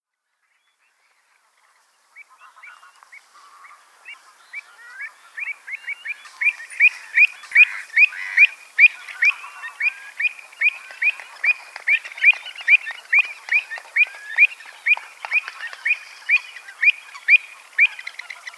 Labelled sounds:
Pied Avocet (Recurvirostra avosetta)
- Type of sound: call, song
- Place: Waterrijk-Oost, Netherlands
- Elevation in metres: 10
- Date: 2020-03-28 07:45